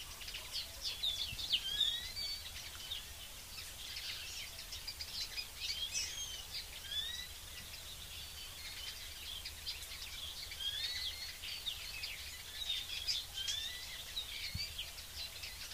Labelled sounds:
Common Linnet (Linaria cannabina)